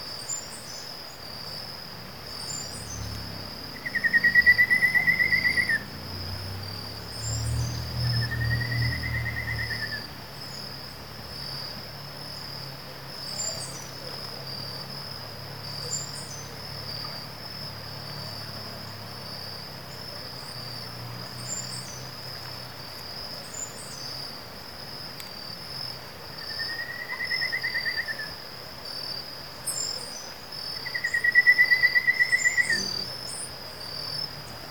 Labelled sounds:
Rusty-breasted Antpitta (Grallaricula ferrugineipectus)
- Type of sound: song
- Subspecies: ferrugineipectus
- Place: Santa Marta, Magdalena, Colombia
- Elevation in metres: 1400
- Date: 2019-12-03 08:27